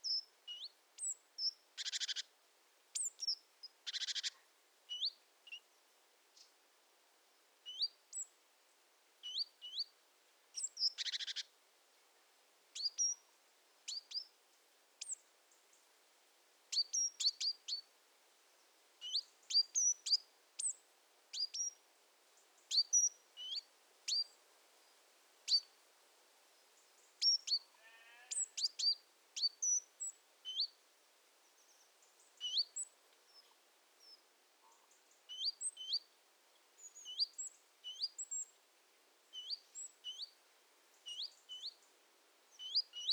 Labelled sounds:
Great Tit (Parus major)